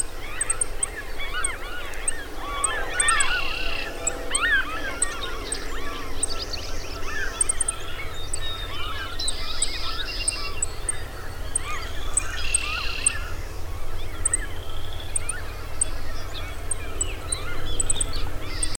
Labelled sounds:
Franklin's Gull (Leucophaeus pipixcan)
- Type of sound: call